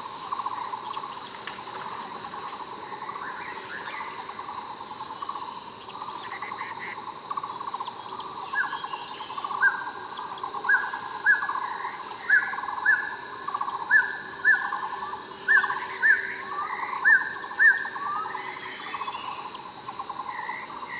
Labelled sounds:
Taiwan Partridge (Arborophila crudigularis)
- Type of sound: song